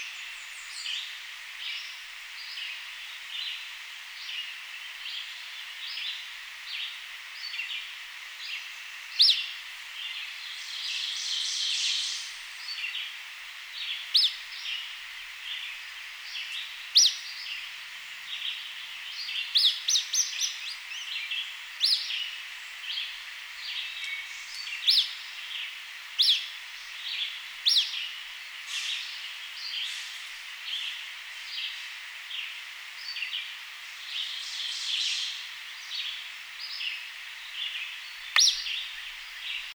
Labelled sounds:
Acadian Flycatcher (Empidonax virescens)
- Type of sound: call